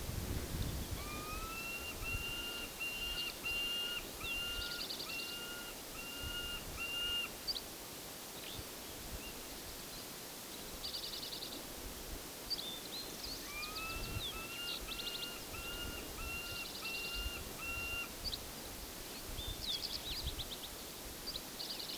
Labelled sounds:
Prairie Falcon (Falco mexicanus)
- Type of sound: call